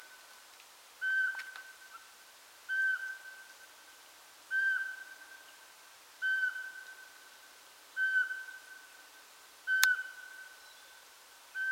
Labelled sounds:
Eurasian Pygmy Owl (Glaucidium passerinum)
- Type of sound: song
- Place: Hochtaunuskreis (near Königstein im Taunus), Darmstadt, Hessen, Germany
- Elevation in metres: 650
- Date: 2016-10-27 16:00